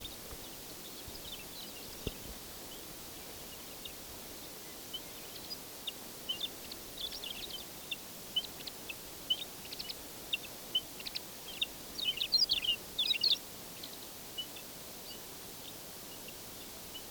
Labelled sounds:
Thick-billed Longspur (Rhynchophanes mccownii)
- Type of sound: call, song
- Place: Kevin Rim, Toole County, Montana, United States
- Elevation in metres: 1200
- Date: 2017-04-23 15:36